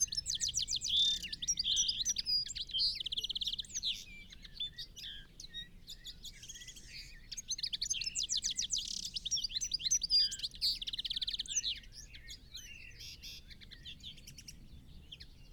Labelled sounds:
European Goldfinch (Carduelis carduelis)
- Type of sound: song
- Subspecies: carduelis
- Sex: male
- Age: adult
- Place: Ryedale District, (near Weaverthorpe), North Yorkshire, England, United Kingdom
- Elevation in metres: 90
- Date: 2020-05-04 06:23